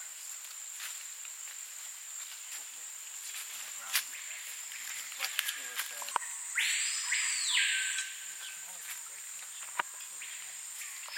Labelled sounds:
Screaming Piha (Lipaugus vociferans)
- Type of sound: call